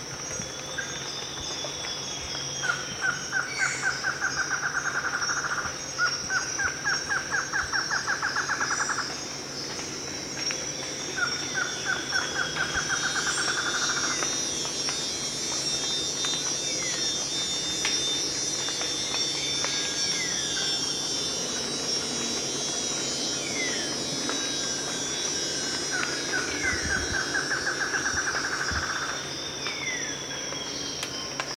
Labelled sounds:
Natterer's Slaty Antshrike (Thamnophilus stictocephalus)
- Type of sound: song